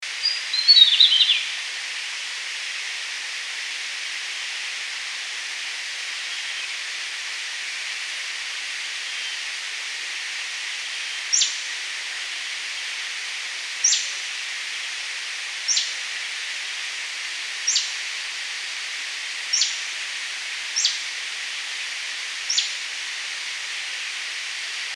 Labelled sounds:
Javan Tesia (Tesia superciliaris)
- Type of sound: call, song
- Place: Gunung Halimun National Park, Java, Indonesia
- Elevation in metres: 1000
- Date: 2012-11-03 10:15
- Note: Same bird as on XC166848. The call is probably an alarm